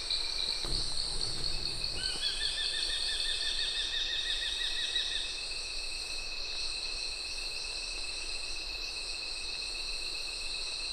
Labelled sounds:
Bat Falcon (Falco rufigularis)
- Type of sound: call